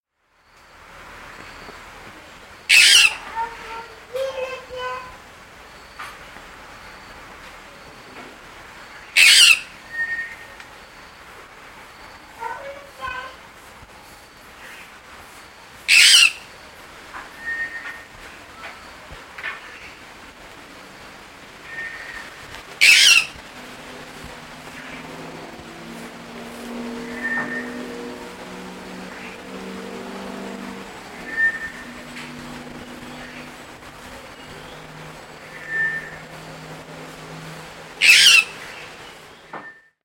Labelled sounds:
Meves's Starling (Lamprotornis mevesii)
- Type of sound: call
- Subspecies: mevesii
- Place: Okavango River Lodge, Maun, Ngamiland East, Botswana
- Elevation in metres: 950
- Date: 2014-02-10 9:24